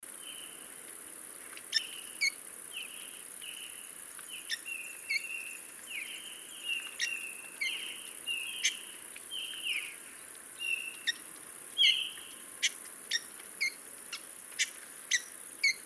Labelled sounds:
Hooded Visorbearer (Augastes lumachella)
- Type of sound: song
- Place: Morro do Pai Inácio, Chapada Diamantina, Bahia, Brazil
- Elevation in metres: 1100
- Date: 2004-03-27 16:40